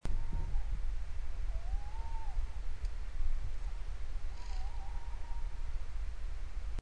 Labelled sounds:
Tawny Owl (Strix aluco)
- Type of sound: song
- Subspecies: willkonskii
- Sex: male
- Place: Guzeripl', Maykopsky District, Adygea, Russian Federation
- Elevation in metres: 400
- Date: 2008-02-02 21:00